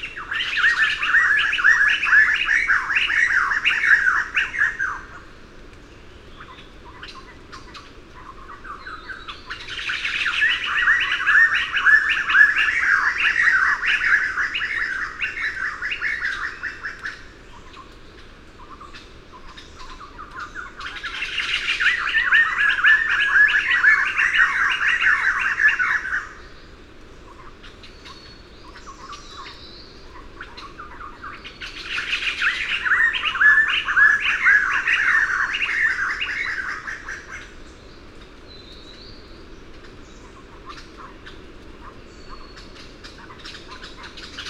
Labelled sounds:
Black-hooded Laughingthrush (Garrulax milleti)
- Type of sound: alarm call
- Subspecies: sweeti
- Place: Măng Cành, Kon Plông, Kon Tum, Vietnam
- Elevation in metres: 1200
- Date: 2017-02-12 09:25
- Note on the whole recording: A flock of eight. First, calm feeding sounds in the understory, then a group call break-out